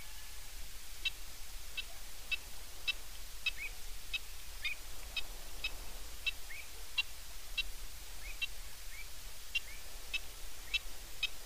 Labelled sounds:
Black-winged Stilt (Himantopus himantopus)
- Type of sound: call